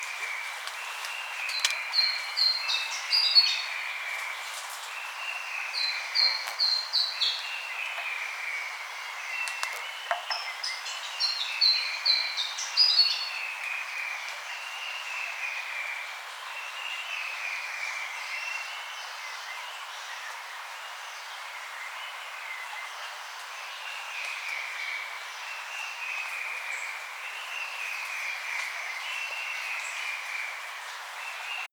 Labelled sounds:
Barred Long-tailed Cuckoo (Cercococcyx montanus)
- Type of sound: song
- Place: Vikongwa camp and general area, Ndundulu, Udzungwa Mts, Tanzania
- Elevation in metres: 1440
- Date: 2018-11-02 07:26